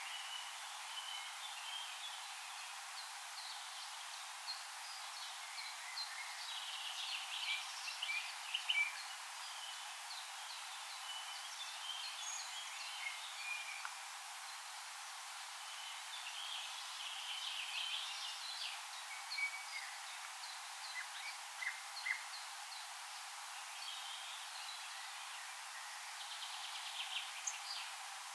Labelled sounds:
Eurasian Blackcap (Sylvia atricapilla)
- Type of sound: song